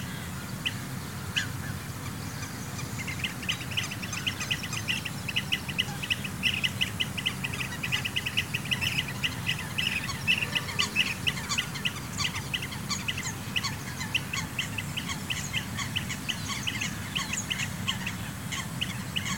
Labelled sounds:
Blue-tailed Bee-eater (Merops philippinus)